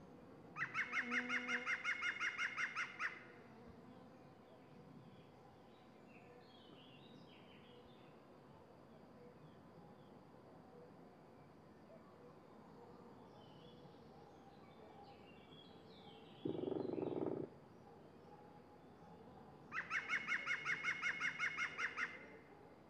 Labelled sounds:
European Green Woodpecker (Picus viridis)
- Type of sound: drumming, song
- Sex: male
- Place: Paslières, Puy-de-Dôme, Auvergne-Rhône-Alpes, France
- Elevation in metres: 400
- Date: 2019-04-22 13:30
- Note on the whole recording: Male bird calling from the top of a Sequoia sempervirens tree in a private garden. Distance: ~20m Equipment: Tascam DR05 + Sennheiser ME66 + Rycote Windjammer Edits: high-pass filter + slight amplification